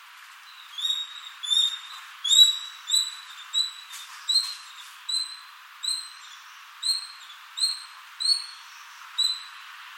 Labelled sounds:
Madagascar Sparrowhawk (Accipiter madagascariensis)
- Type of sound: call
- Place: Andasibe, Perinet, Toamasina, Madagascar
- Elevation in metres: 950
- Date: 2017-11-05 16:30